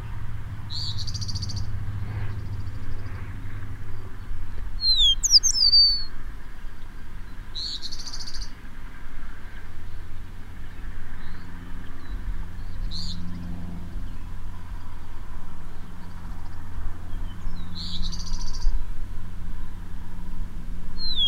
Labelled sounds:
Eastern Meadowlark (Sturnella magna)